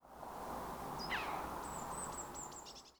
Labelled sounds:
Red-billed Chough (Pyrrhocorax pyrrhocorax)
- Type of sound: flight call
- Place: Cuenca del Medio Jarama (near Navacerrada), Madrid, Comunidad de Madrid, Spain
- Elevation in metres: 1300
- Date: 2016-08-20 12:20